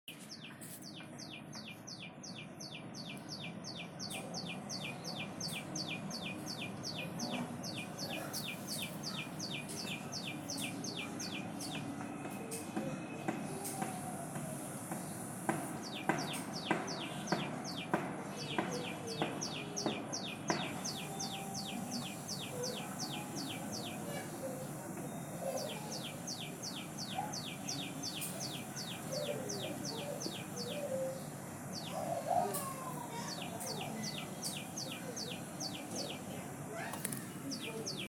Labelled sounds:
Common Tailorbird (Orthotomus sutorius)
- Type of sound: call, song
- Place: Dombivli, Thane, Maharashtra, India
- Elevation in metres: 2
- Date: 2018-02-04 10:00